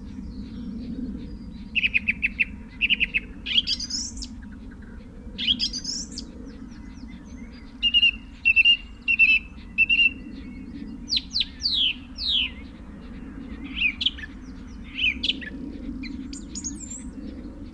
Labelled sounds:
Song Thrush (Turdus philomelos)
- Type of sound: song